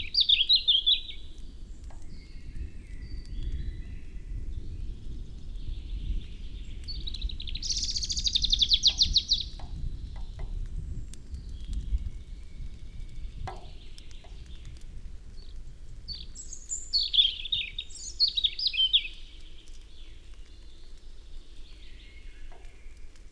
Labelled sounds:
European Robin (Erithacus rubecula)
- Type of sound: song